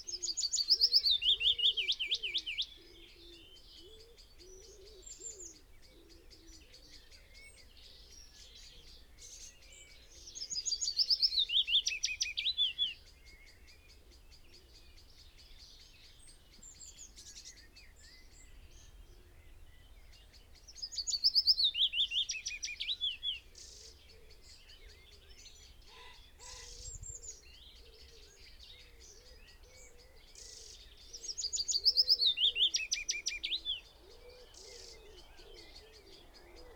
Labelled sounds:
Willow Warbler (Phylloscopus trochilus)
- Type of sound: song